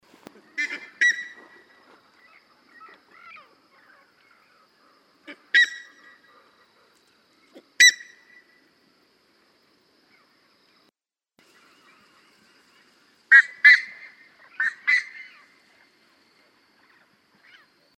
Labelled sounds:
Buff-necked Ibis (Theristicus caudatus)
- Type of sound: call
- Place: Aquidauana, MS. Fazenda Aguapé, Brazil
- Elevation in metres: 130
- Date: 2004-07-17 06:01
- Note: Rough pasture, with many low bacuri palms, beside gallery woodland along a 'bahia' - 2 birds, alarmed by my approach